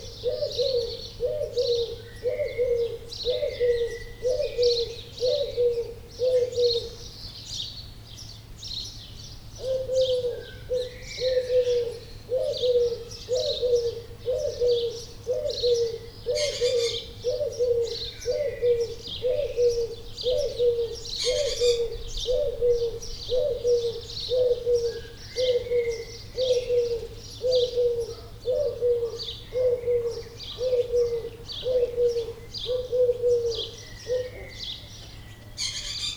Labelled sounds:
Eurasian Collared Dove (Streptopelia decaocto)